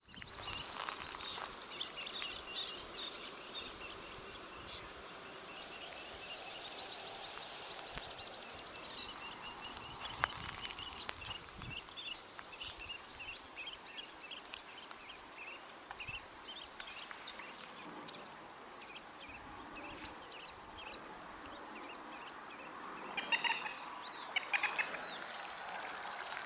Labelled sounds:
Little Tern (Sternula albifrons)
- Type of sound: flight call
- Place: Observatório de São Lourenço (near Almancil), Loulé, Faro, Portugal
- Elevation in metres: 0
- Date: 2023-08-30 12:28